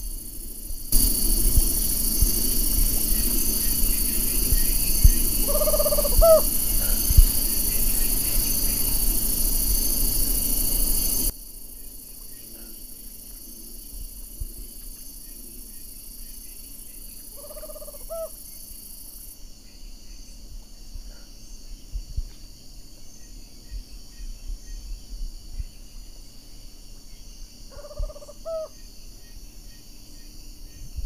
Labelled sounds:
Tropical Screech Owl (Megascops choliba)
- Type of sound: song